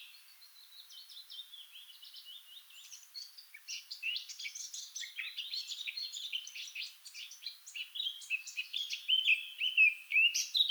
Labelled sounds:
Eurasian Blackcap (Sylvia atricapilla)